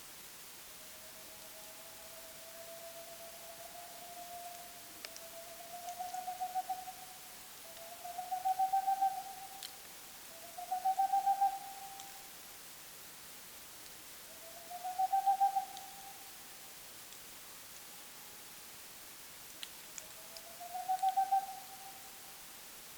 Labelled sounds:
Boreal Owl (Aegolius funereus)
- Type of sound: song
- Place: Grande-Rivière Château, Jura, Bourgogne-Franche-Comté, France
- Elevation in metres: 1100
- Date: 2021-04-09 23:00